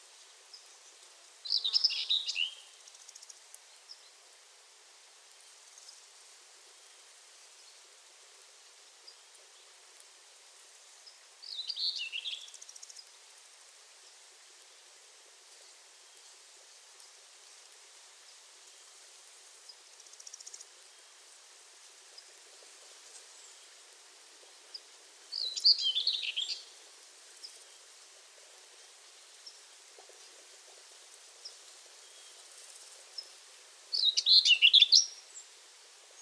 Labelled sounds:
Common Whitethroat (Curruca communis)
- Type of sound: song